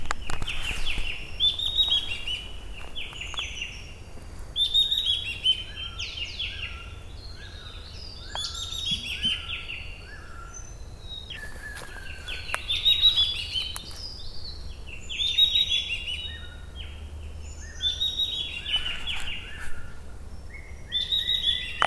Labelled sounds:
Mountain Wren-Babbler (Gypsophila crassa)
- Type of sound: call
- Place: Mt Kinabalu National Park, Malaysia
- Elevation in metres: 1600
- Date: 2018-04-05 08:30